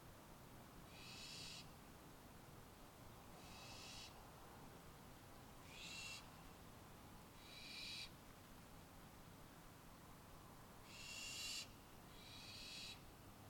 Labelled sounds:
Western Barn Owl (Tyto alba)